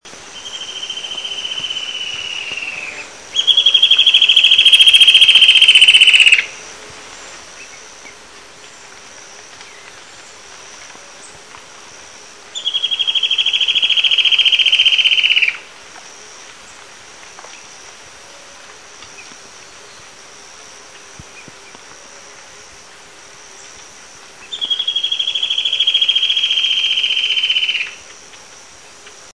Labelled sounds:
White-browed Antbird (Myrmoborus leucophrys)
- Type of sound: song
- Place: Mapane, Suriname
- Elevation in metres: 20
- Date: 1983-09-18